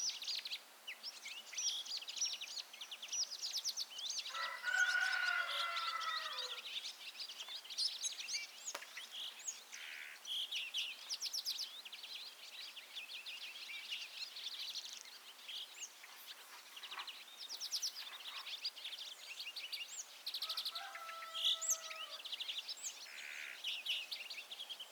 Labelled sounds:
European Greenfinch (Chloris chloris)
- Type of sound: song